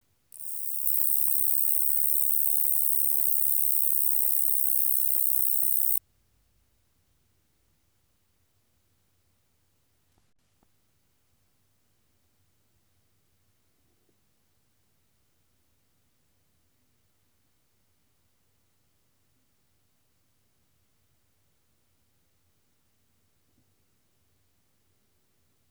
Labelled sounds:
Roesel’s Bush-cricket (Roeseliana roeselii)
- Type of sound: calling song
- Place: Epen, Volmolen, Netherlands
- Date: 1993-07-25